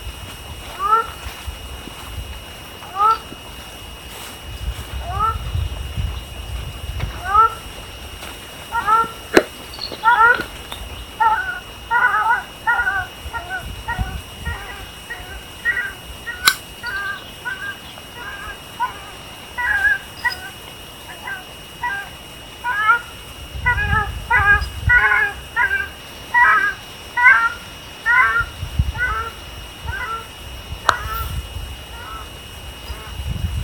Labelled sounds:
Ruddy Shelduck (Tadorna ferruginea)
- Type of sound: alarm call, call, flight call
- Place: Fossieux, Moselle, Grand Est, France
- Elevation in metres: 200
- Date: 2018-03-14 12:30